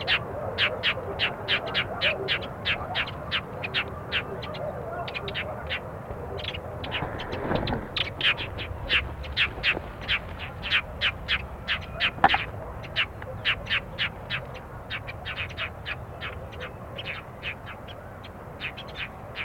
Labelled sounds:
Apolinar's Wren (Cistothorus apolinari)
- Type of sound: call